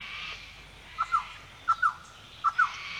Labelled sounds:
White-eared Honeyeater (Nesoptilotis leucotis)
- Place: Tidbinbilla sanctuary, Australian Capital Territory, Australia
- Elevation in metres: 750
- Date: 2020-09-12 08:00